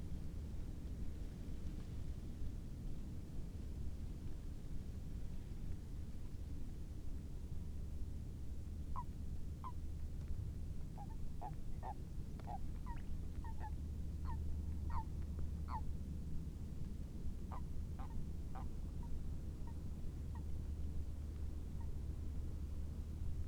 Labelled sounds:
Common Toad (Bufo bufo)
- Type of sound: advertisement call